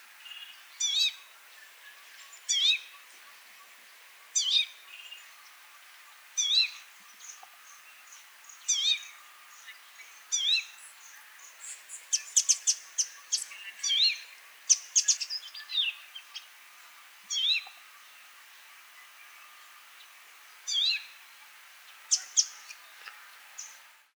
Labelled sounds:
Green-headed Sunbird (Cyanomitra verticalis)
- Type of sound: call